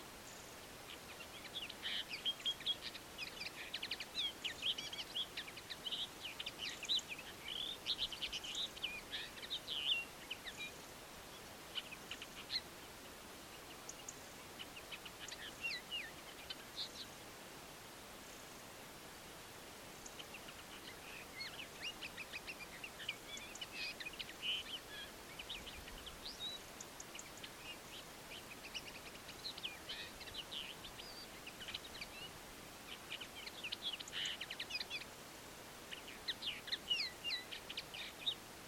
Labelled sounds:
Common Linnet (Linaria cannabina)